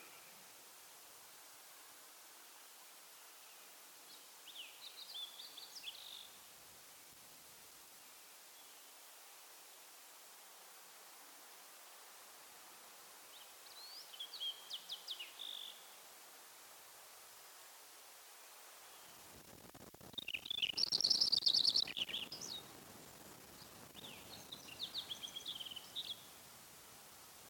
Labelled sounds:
Lincoln's Sparrow (Melospiza lincolnii)
- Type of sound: song